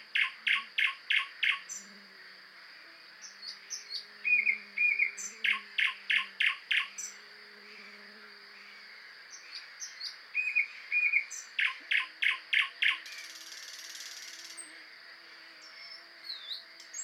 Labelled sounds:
Thrush Nightingale (Luscinia luscinia)
- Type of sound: song